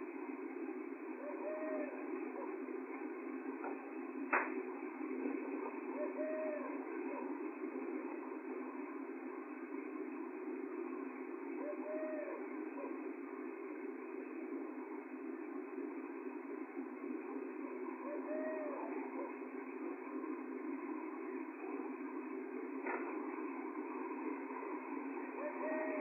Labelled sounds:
Eurasian Collared Dove (Streptopelia decaocto)
- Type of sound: song